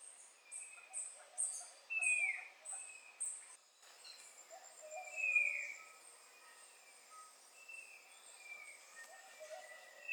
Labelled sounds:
Slaty-capped Shrike-Vireo (Vireolanius leucotis)
- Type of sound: song